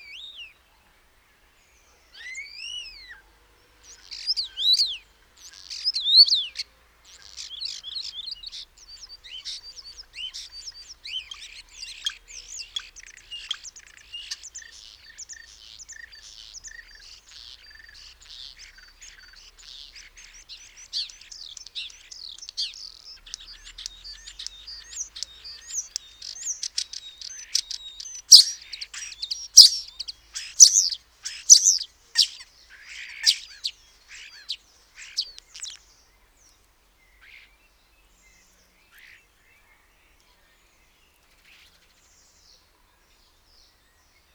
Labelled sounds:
Common Starling (Sturnus vulgaris)
- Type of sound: song